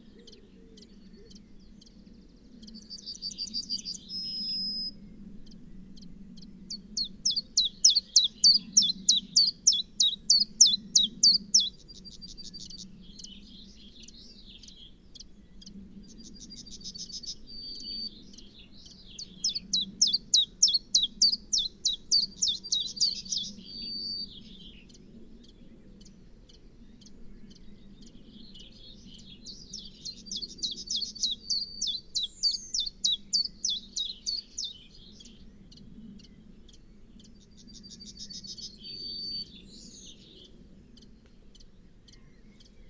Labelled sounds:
Common Chiffchaff (Phylloscopus collybita)
- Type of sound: call